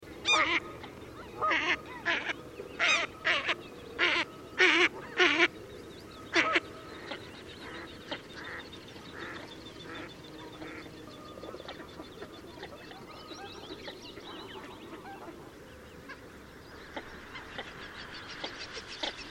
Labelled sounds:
Northern Shoveler (Spatula clypeata)
- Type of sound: call, song
- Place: Ryholm, Västergötland, Sweden
- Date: 2009-05-02
- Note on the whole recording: call from female in flight hunted by playing males